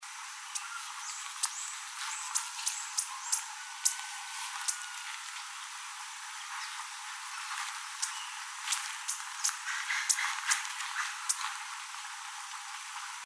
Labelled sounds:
White-tailed Goldenthroat (Polytmus guainumbi)
- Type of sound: call
- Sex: female
- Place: Finca San Jorge, Morelia/Caquetá, Colombia
- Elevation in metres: 240
- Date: 2021-05-15 11:00
- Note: poco frecuente la localidad